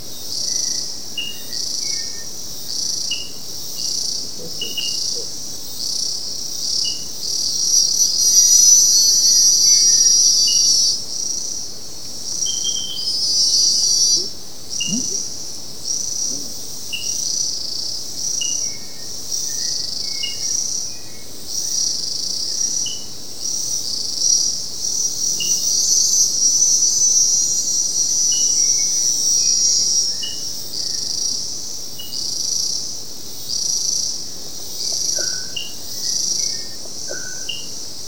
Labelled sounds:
Slaty Bristlefront (Merulaxis ater)
- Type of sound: call
- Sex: male
- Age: adult
- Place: Itatiaia National Park, Rio de Janeiro, Brazil
- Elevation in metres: 1700
- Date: 2021-09-25 9:49